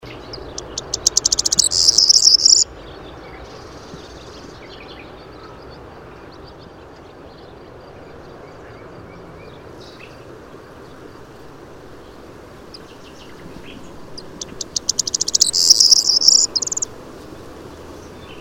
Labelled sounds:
Corn Bunting (Emberiza calandra)
- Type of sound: song
- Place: Aiguamolls de la bòbila, Santpedor, el Bages, Catalunya, Spain
- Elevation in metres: 300
- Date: 2019-04-30 16:00
- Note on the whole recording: very windy